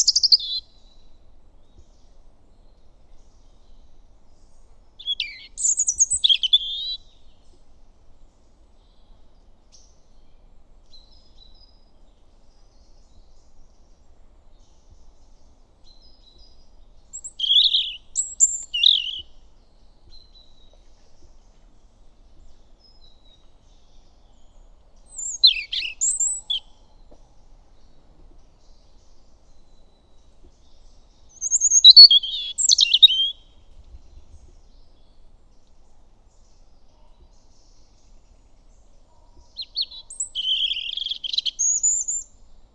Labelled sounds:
European Robin (Erithacus rubecula)
- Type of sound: song